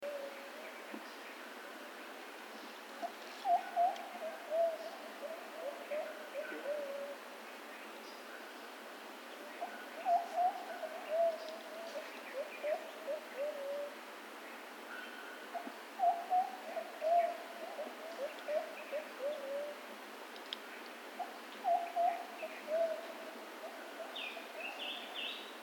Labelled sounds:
Plumbeous Pigeon (Patagioenas plumbea)
- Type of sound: song
- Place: Reserva Biológica do Tinguá, Nova Iguaçu, RJ, Brazil
- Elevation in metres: 900
- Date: 2017-07-17 11:00
- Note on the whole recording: Spontaneous song. Three birds was vocalizing in the canopy